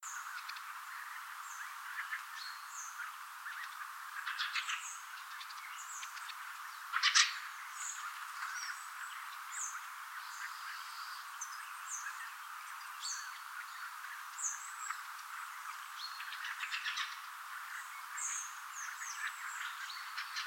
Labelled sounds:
Fieldfare (Turdus pilaris)
- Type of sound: call, flight call, song, subsong
- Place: Siebentischwald, Augsburg, Bavarian Swabia, Bavaria, Germany
- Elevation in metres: 500
- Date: 2014-10-25 10:30
- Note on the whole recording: 'flock of 70(?) birds'...at 01:40 is flight call - at 02:21 is 'wing sound' --same birds as XC200065 - XC200066 - XC200067 -In in mixed forest--